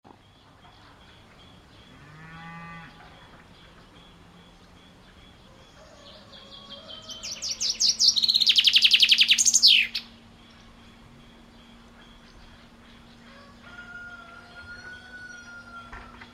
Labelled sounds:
Common Chaffinch (Fringilla coelebs)
- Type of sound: song
- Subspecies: coelebs
- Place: Toky, Pidvolochys'kyi district, Ternopil's'ka oblast, Ukraine
- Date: 2013-07-03